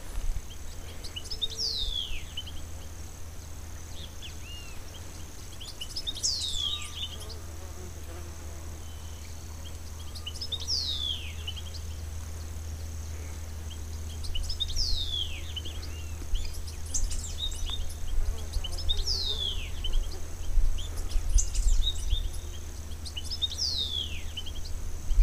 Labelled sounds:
Purple-throated Euphonia (Euphonia chlorotica)
- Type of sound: song
- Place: Fazenda São Miguel, Itajá, Goiás, Brazil
- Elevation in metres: 550
- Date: 2024-01-19 9:11